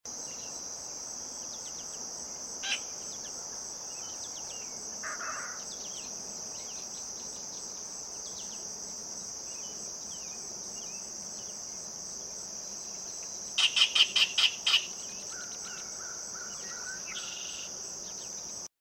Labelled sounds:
Least Bittern (Ixobrychus exilis)
- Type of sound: call
- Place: Whitemarsh Township (near Fort Washington), Montgomery County, Pennsylvania, United States
- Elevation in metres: 100
- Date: 2019-07-31 06:41
- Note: growl, rack rack rack